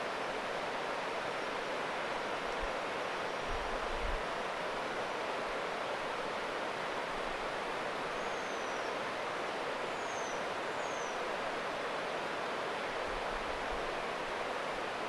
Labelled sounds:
Taiwan Whistling Thrush (Myophonus insularis)
- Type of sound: call